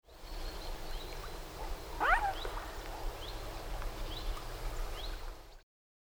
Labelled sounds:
Mute Swan (Cygnus olor)
- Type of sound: call
- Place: Gmina Iłowo-Osada (near Narzym), Działdowo County, Warmian-Masurian Voivodeship, Poland
- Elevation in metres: 150
- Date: 2017-09-16 08:00